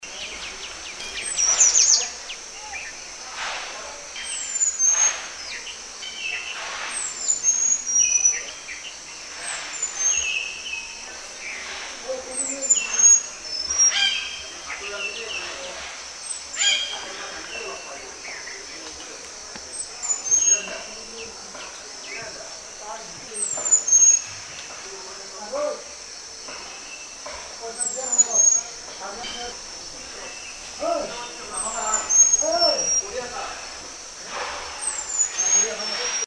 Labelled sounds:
Small Niltava (Niltava macgrigoriae)
- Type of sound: song
- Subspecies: signata
- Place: Nameri Eco Camp, Potasali, Assam, India
- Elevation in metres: 100
- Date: 2012-11-26 16:00
- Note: Singing at the edge of some trees near the lodge